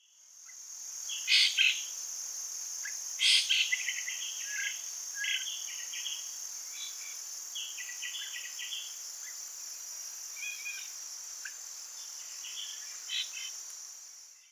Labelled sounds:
Large Woodshrike (Tephrodornis virgatus)
- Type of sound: call
- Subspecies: hainanus
- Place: Phahom slope forest, Vientiane Province, Laos
- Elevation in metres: 900
- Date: 2022-05-02 10:30
- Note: A few calls by 1 or 2 birds (same as XC721631)